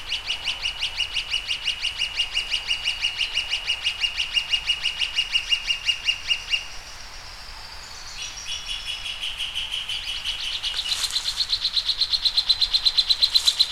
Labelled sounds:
Planalto Woodcreeper (Dendrocolaptes platyrostris)
- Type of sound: song